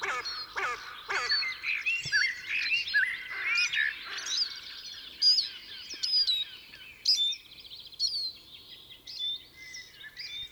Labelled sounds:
Common Blackbird (Turdus merula)
- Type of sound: song